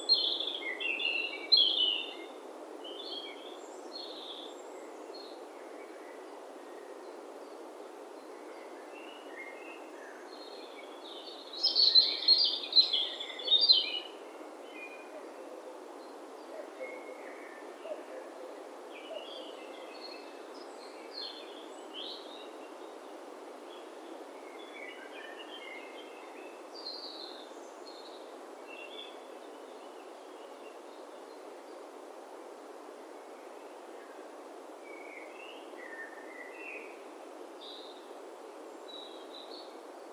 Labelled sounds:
European Robin (Erithacus rubecula)
- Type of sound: song